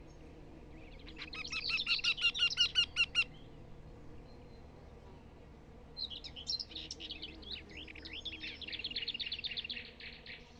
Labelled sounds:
Eurasian Wryneck (Jynx torquilla)
- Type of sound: song
- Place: Häcklebergsviken, Trögden, Uppsala län, Sweden
- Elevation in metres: 0
- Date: 2023-05-13 08:51
- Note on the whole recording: SNR 45dB(ISO/ITU)